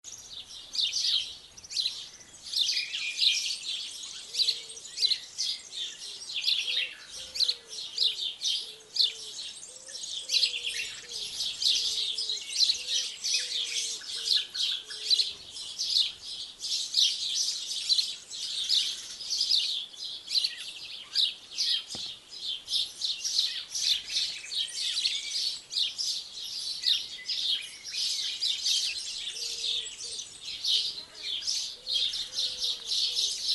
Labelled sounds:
House Sparrow (Passer domesticus)
- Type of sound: alarm call, begging call, call, flight call
- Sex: female, male
- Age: juvenile
- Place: cerca del pantano de la minilla, sevilla, andalucía, Spain
- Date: 2016-06-02
- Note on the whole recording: Parte 5 de 31. Una jornada en una colonia de cría de gorrión común ubicada en el puente que cruza un pequeño arroyo en el campo cerca de una explotación de ganado vacuno. Junto a los gorriones se oyen en segundo plano las especies forestales que comparten este hábitat y también el macho residente de ruiseñor común que vive en la orilla del este arroyo. De vez en cuándo algún depredador hace que todas las aves de la zona prorrumpan en llamadas de alarma. Algún mugido esporádico denota la cercanía de las vacas de esta explotación